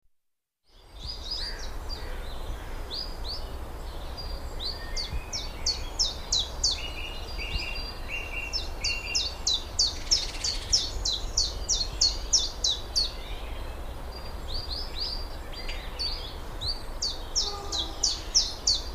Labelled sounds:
Common Chiffchaff (Phylloscopus collybita)
- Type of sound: calls of 2 birds and song of male
- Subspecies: collybita
- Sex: male
- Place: Woking, Surrey, England, United Kingdom
- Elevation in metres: 20